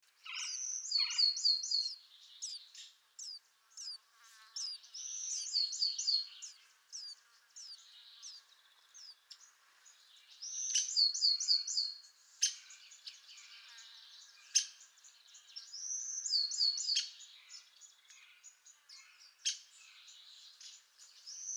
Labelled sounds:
Bewick's Wren (Thryomanes bewickii)
- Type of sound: call, song
- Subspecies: eremophilus
- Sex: male
- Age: adult
- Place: San Bernardino National Wildlife Refuge, Cochise County, Arizona, United States
- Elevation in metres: 1100
- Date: 2022-05-23 08:05
- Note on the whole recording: 10 m up, semi-exposed perch on the side limb of a cottonwood tree; several changes of song type, some of the later ones with long call series between songs or as part of songs; better in second half after about 2:00